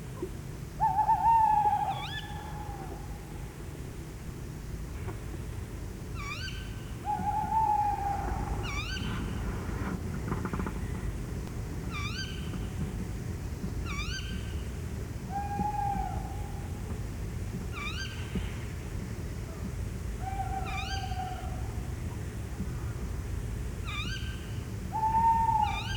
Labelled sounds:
Tawny Owl (Strix aluco)